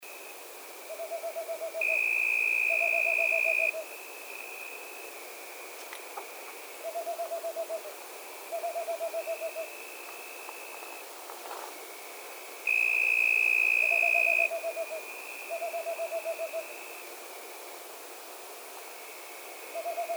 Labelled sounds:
White-throated Screech Owl (Megascops albogularis)
- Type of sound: song
- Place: Camp Utter Solitude, Bosque de Proteccion Alto Mayo, San Martin dept., Peru
- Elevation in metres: 2300
- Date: 2002-08-02 21:00
- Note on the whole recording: Natural song from a pair unseen and downslope in humid temperate forest. Presumed male with initial, lower-pitched song, followed by higher-pitched presumed female